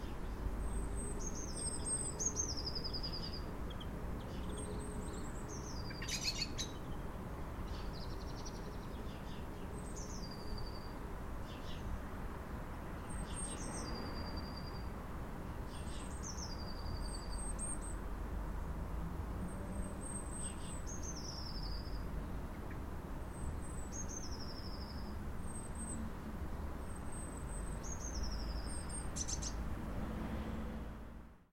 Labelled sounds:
Eurasian Blue Tit (Cyanistes caeruleus)
- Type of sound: alarm call
- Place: Bangor, North Down, Northern Ireland, United Kingdom
- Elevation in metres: 30
- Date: 2015-01-20 12:30
- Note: As with some other songbirds (such as Robin and Pied Wagtail) Blue Tits use 'song' in stressful situations. By uttering a song blast in these situations, the bird seems to be broadcasting the wrong sound for the situation at hand. Ours is not to reason why! Therefore this clip contains an example of male Blue Tit song - but not delivered in courtship. The recording captures the aftermath of a Sparrowhawk passing through a suburban garden. Although all small songbirds in the vicinity panicked, none were caught. When the hawk passed, the Blue Tit uttered its 'hovering trill' that, presumably, serves as a warning indicating that a Sparrowhawk is in the area and may return. The same sound is used in other situations where a Blue Tit is anxious or in a self-appointed vigilante mood. For example, a person walking through territory (or even walking from indoors and into a garden to fill a feeder) will elicit the sound. The trill can be heard several times on the recording, and even from both in a pair just after 0:01. Other examples of the call are at 0:10, just after 0:13 and at 0:16. A different 'annoyed' call that is a common component of much Blue Tit vocabulary is a very fast stuttering 'tit/tit/tit'. It can be heard just after 0:29. A standard Blackbird 'freaking out' exclamation occurs just before 0:06. House Sparrows resort to a double-tap when they are stressed and examples are intermingled in the background, such as 0:11, 0:13 and 0:15